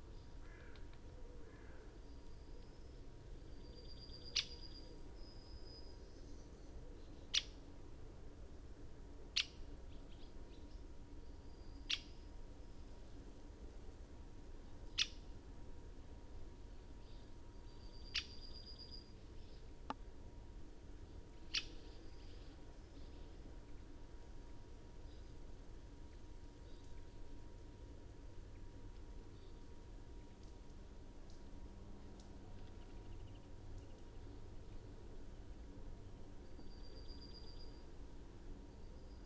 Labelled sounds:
Great Spotted Woodpecker (Dendrocopos major)
- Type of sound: call